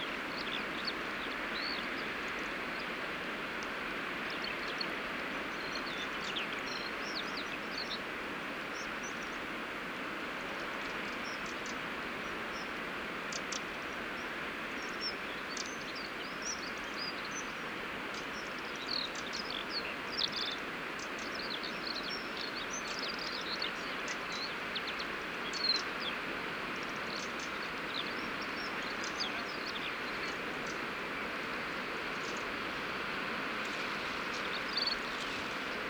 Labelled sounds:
Eurasian Skylark (Alauda arvensis)